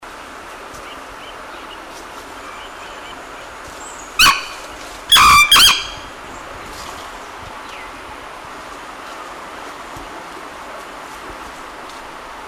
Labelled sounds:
Sri Lanka Junglefowl (Gallus lafayettii)
- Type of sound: song
- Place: Kudawa area, Sri Lanka
- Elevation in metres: 200
- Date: 2007-03-09 14:00
- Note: One male in tea plantation behind Blue Magpie Lodge